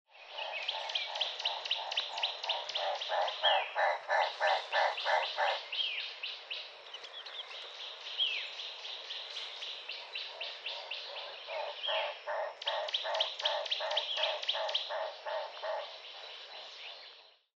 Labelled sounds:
Knysna Turaco (Tauraco corythaix)
- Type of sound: call
- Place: Oribi gorge, Kwazulu-Natal, South Africa
- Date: 2014-10-31 08:00